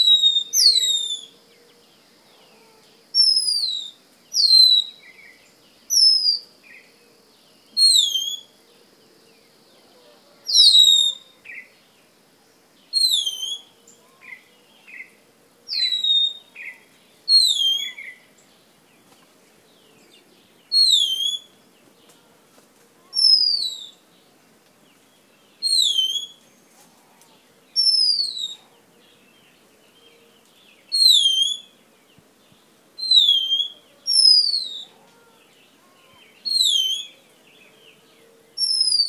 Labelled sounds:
Plumbeous-backed Thrush (Turdus reevei)